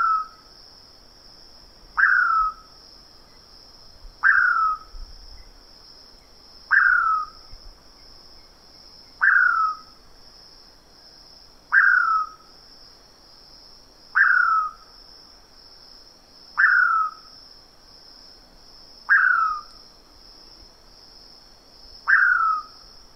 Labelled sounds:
Ocellated Poorwill (Nyctiphrynus ocellatus)
- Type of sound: song